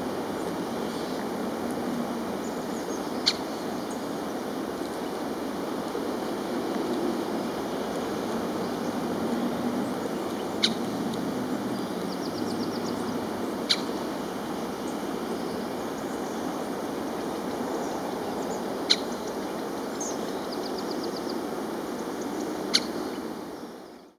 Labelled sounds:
California Thrasher (Toxostoma redivivum)
- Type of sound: call